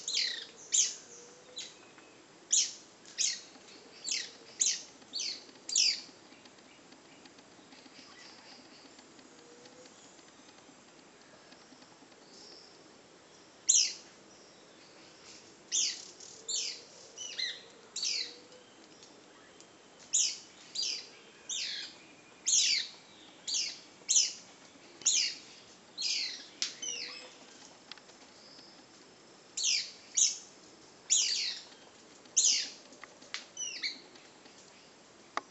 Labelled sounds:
White-bearded Manakin (Manacus manacus)
- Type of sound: call